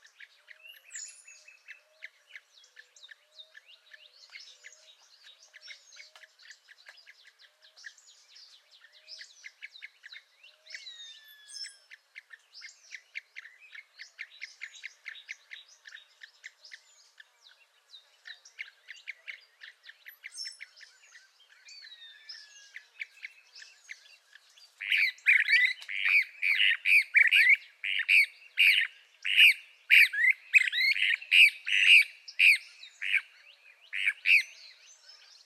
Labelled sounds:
Brown-crested Flycatcher (Myiarchus tyrannulus)